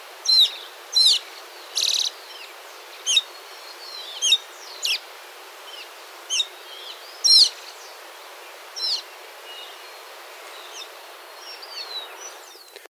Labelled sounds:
Sooty Thrush (Turdus nigrescens)
- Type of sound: song